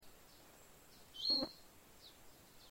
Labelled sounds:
Micronesian Myzomela (Myzomela rubratra)
- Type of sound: call
- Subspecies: asuncionis
- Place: Saipan, Northern Mariana Islands, Micronesia
- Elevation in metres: 220